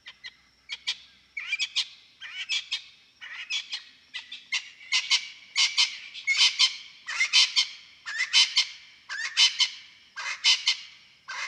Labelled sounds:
Natal Spurfowl (Pternistis natalensis)
- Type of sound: song